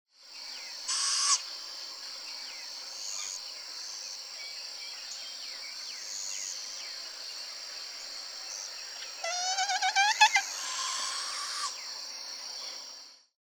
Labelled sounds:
Barred Owl (Strix varia)
- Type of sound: call
- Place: Orlando Wetlands, Christmas, Orange County, Florida, United States
- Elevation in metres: 0
- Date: 2011-04-25 07:31
- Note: in a tree by a dirt road on the edge of a marsh